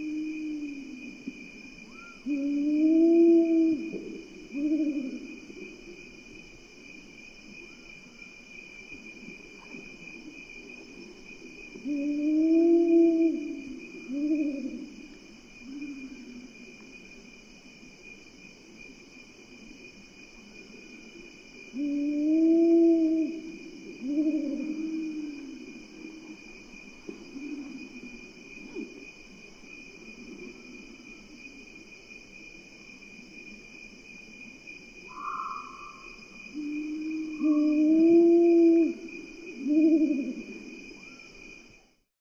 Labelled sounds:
Arabian Eagle-Owl (Bubo milesi)